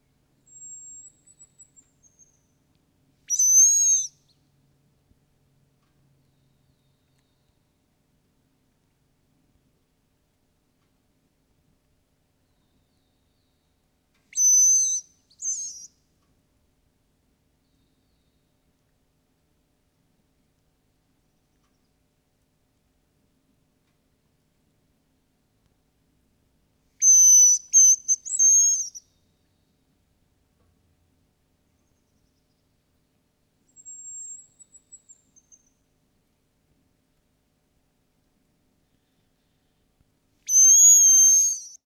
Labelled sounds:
Hazel Grouse (Tetrastes bonasia)
- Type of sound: song